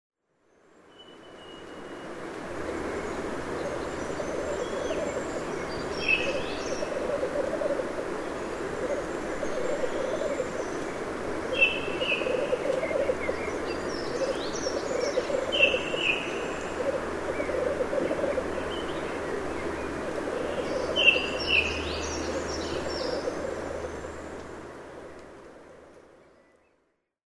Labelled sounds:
Black Grouse (Lyrurus tetrix)
- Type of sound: song
- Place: Vereiner Alm, Mittenwald, Garmisch-Partenkirchen, Upper Bavaria, Bavaria, Germany
- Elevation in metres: 1400
- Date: 2013-05-04 11:41
- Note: Distant birds singing on slope of a mountain. Overcast day, calm weather. Recording Equipment: Telinga Pro 7 Stereo Dat Mic, Sounddevices 702